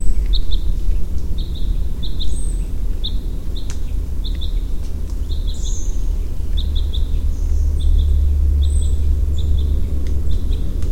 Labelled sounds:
Red Crossbill (Loxia curvirostra)
- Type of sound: call
- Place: Mex DF entrance Desierto de los Leones, Mexico
- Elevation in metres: 2900
- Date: 2013-09-28 09:00